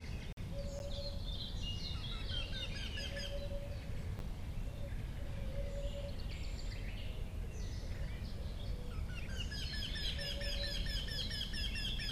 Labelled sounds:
Eurasian Wryneck (Jynx torquilla)
- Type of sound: song
- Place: Müggelspree-Löcknitzer Wald- und Seengebiet (near Spreenhagen), Brandenburg, Germany
- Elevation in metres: 40
- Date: 2014-05-25 07:05